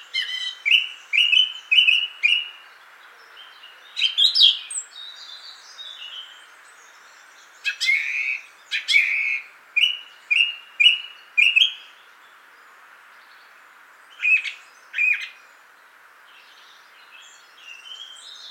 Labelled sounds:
Song Thrush (Turdus philomelos)